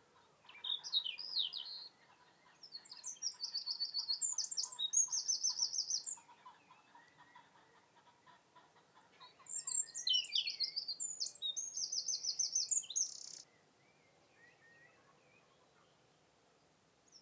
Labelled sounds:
Eurasian Wren (Troglodytes troglodytes)
- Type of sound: song